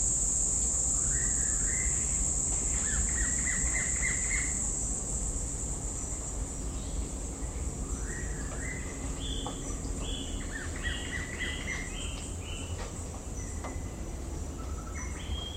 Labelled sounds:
Buff-breasted Paradise Kingfisher (Tanysiptera sylvia)
- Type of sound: call